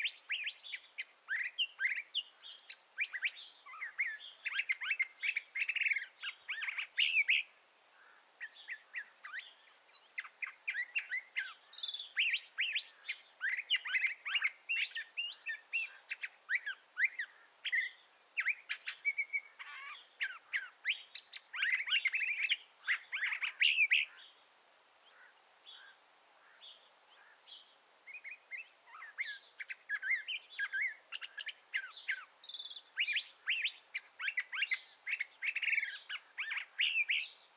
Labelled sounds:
Curve-billed Thrasher (Toxostoma curvirostre)
- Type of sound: song